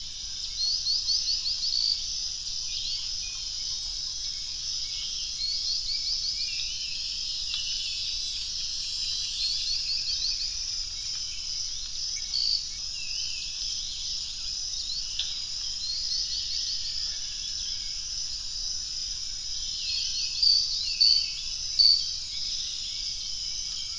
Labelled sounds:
Short-tailed Pygmy Tyrant (Myiornis ecaudatus)